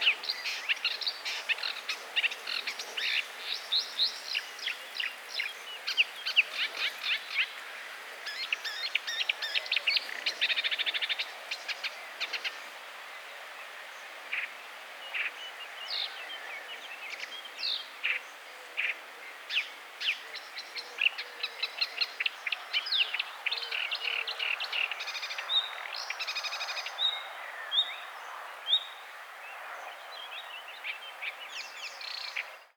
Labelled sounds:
Marsh Warbler (Acrocephalus palustris)
- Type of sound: song